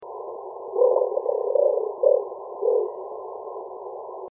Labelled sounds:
Russet-crowned Motmot (Momotus mexicanus)
- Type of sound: call
- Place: Panuco, Sinaloa, Mexico
- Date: 1999-11-17